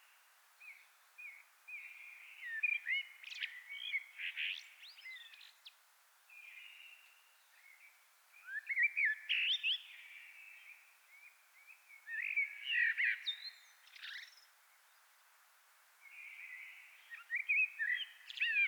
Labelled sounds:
Common Blackbird (Turdus merula)
- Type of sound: song